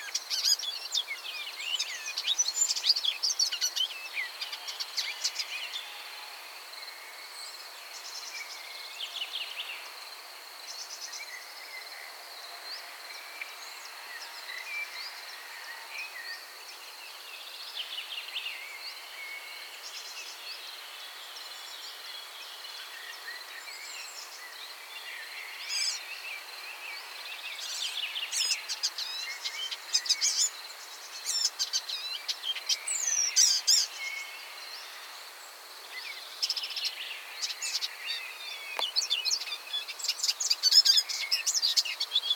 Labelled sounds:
Icterine Warbler (Hippolais icterina)
- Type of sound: song